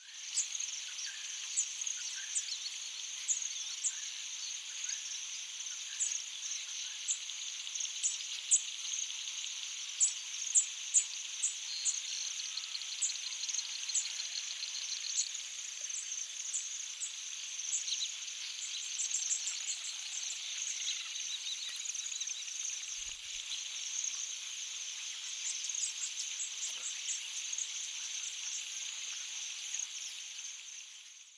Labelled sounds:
Northern Red Bishop (Euplectes franciscanus)
- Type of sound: song
- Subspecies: franciscanus
- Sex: male
- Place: Lodge de Lampsar, Dagana, Saint-Louis, Senegal
- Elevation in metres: 10
- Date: 2018-10-04 07:30
- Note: Mainly calling at start and end (00:42) of recording